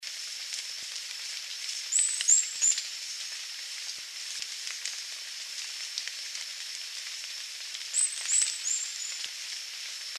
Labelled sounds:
Golden-spangled Piculet (Picumnus exilis)
- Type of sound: song
- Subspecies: pernambucensis
- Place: Serra do Ouro, Estação Ecológica de Murici, Murici, Alagoas, Brazil
- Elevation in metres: 480
- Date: 2002-10-08 11:35
- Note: DCB 426-3